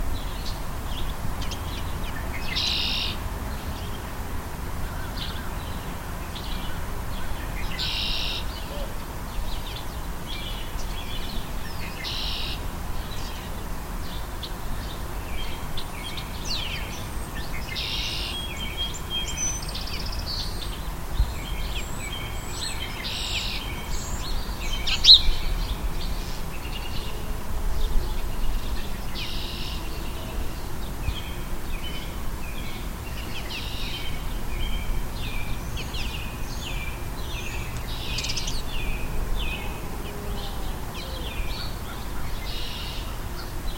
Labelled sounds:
Red-winged Blackbird (Agelaius phoeniceus)
- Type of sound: song
- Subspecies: phoeniceus
- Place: Yard, Croton, New York, United States
- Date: 2015-04-05 11:05